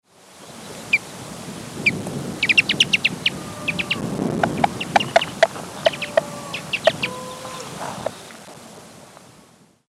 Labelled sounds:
Rufous-banded Miner (Geositta rufipennis)
- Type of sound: song
- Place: El Colorado, Farallones, Region Metropolitana, Chile
- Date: 2004-01-26